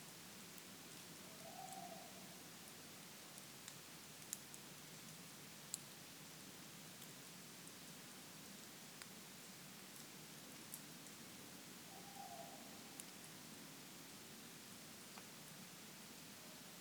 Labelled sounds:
Tawny Owl (Strix aluco)
- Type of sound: song